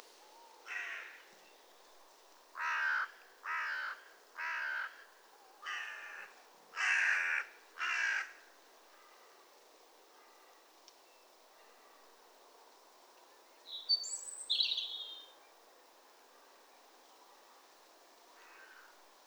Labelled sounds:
Carrion Crow (Corvus corone)
- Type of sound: call
- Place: F44 - LA-CHAPELLE-SUR-ERDRE, center, France
- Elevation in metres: 30
- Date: 2024-01-06 07:44